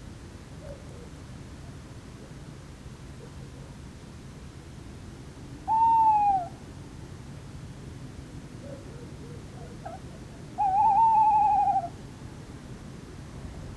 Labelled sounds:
Tawny Owl (Strix aluco)
- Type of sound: song